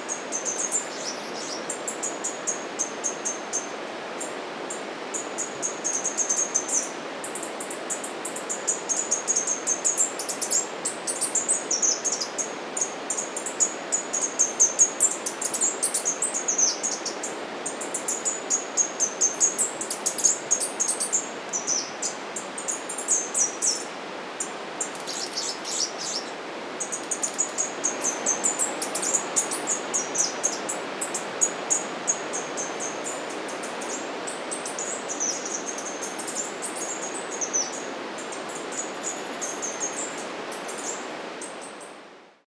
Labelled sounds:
Three-striped Warbler (Basileuterus tristriatus)